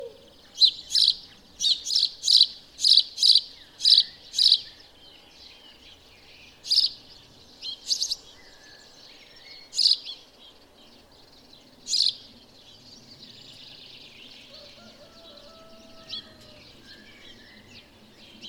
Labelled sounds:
House Sparrow (Passer domesticus)
- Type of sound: song
- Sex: male
- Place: Neuilly-la-Forêt, Calvados, Normandie, France
- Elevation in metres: 30
- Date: 2019-04-28 16:30
- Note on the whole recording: Tascam DR05 and Wildtronics parabole. And Hyla arborea